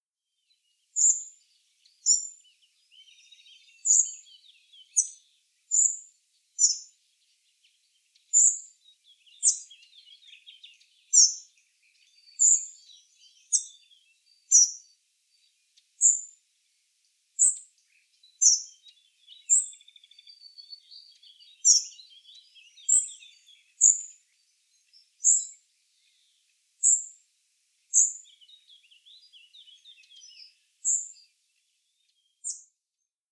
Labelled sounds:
Spotted Flycatcher (Muscicapa striata)
- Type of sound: song
- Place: Muttersholtz, Bas-Rhin, Grand-Est, France
- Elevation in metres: 170
- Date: 2016-05-08 13:24